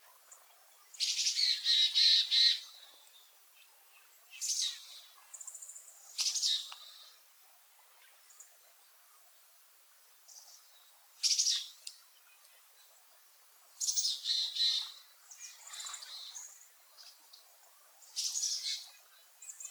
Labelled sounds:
Mountain Chickadee (Poecile gambeli)
- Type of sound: call
- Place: Clover Flats Campground, Yakima County, Washington, United States
- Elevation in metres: 1900
- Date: 2019-09-19 11:30
- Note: Bird in Ponderosa pine